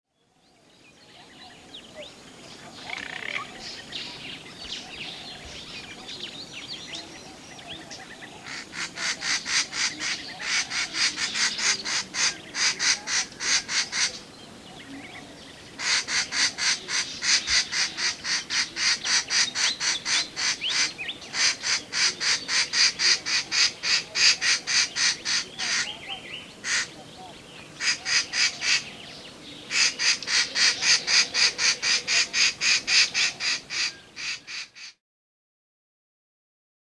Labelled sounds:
Racket-tailed Treepie (Crypsirina temia)
- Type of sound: song
- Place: Kratie, Cambodia
- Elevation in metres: 100